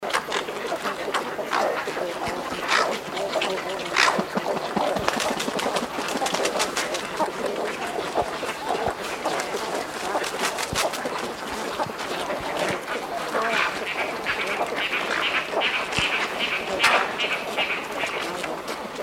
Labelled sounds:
Western Cattle Egret (Bubulcus ibis)
- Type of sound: call
- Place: Berenty Private Reserve, Madagascar
- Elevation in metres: 30
- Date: 2012-11-05